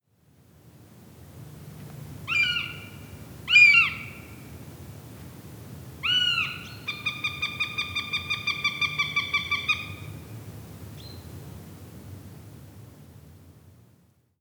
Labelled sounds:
Northern Goshawk (Accipiter gentilis)
- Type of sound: call, chattering call, wailing call
- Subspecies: gentilis
- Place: Naturpark Stromberg-Heuchelberg, Baden-Württemberg, Germany
- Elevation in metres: 400
- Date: 2020-03-31 17:52